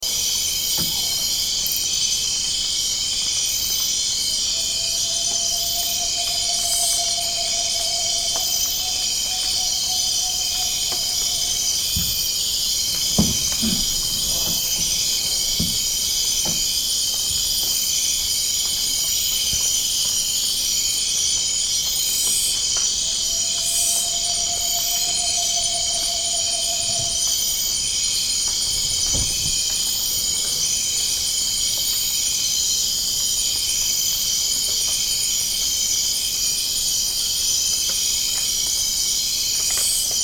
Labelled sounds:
Tawny-bellied Screech Owl (Megascops watsonii)
- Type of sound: song
- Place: Shiripuno Amazon Lodge, Huaorani reserve, border of Orellana and Pastaza, Ecuador
- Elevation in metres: 351
- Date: 2005-06-21 19:00